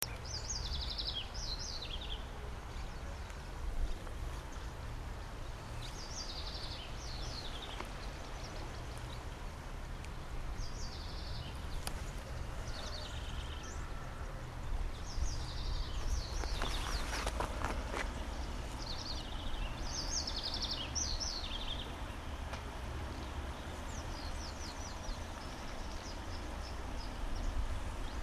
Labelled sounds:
House Wren (Troglodytes aedon)
- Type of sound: song
- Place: Urubamba, Cuzco, Peru
- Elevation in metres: 2885